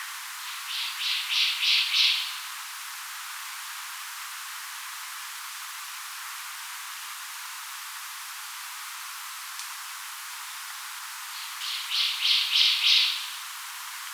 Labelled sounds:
Evergreen Forest Warbler (Bradypterus lopezi)
- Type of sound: song
- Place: Nyamigado camp (and day trips from here), Mafwemiro forest, Mpwapwa, Dodoma Region, Tanzania
- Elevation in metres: 2008
- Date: 2019-06-15 10:07